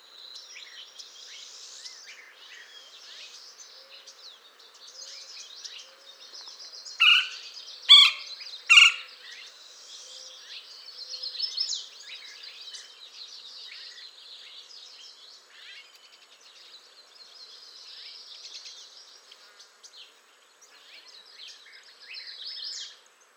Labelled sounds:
Gila Woodpecker (Melanerpes uropygialis)
- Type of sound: call